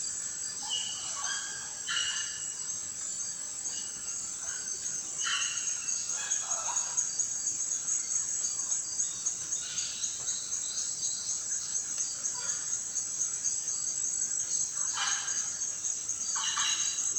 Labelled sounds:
Southern Mealy Amazon (Amazona farinosa)
- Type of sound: song